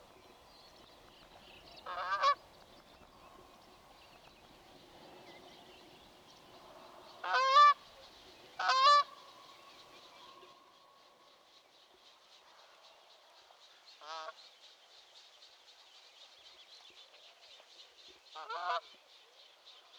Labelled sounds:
Canada Goose (Branta canadensis)
- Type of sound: flight call
- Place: Långviksskatan, Umeå kommun, Västerbottens län, Sweden
- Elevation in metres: 0
- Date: 2023-04-30 07:10